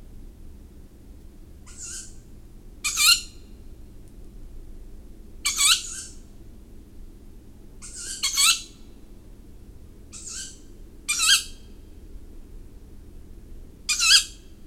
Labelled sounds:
Tawny Owl (Strix aluco)
- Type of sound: begging call